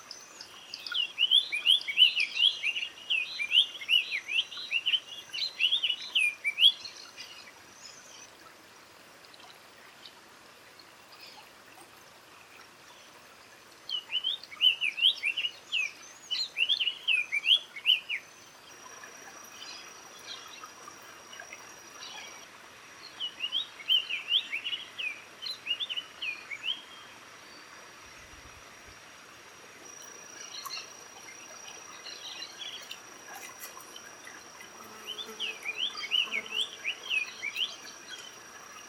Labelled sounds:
Black-faced Tanager (Schistochlamys melanopis)
- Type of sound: song
- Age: adult
- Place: Taquaral de Goiás, Taquaral de Goiás, Goiás, Brazil
- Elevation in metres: 750
- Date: 2022-11-15 8:11
- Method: in the hand